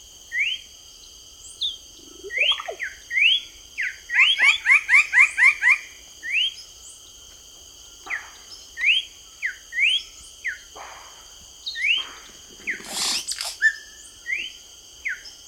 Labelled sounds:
Orange-backed Troupial (Icterus croconotus)
- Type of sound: song